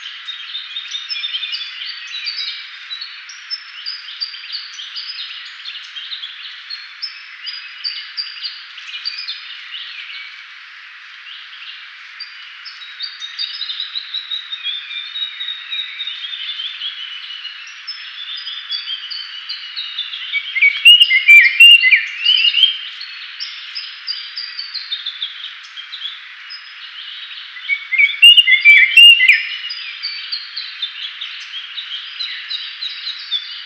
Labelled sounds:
Dapple-throat (Arcanator orostruthus)
- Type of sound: song